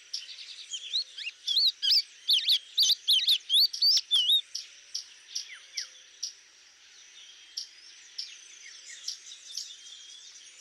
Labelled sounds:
Wing-barred Seedeater (Sporophila americana)
- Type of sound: song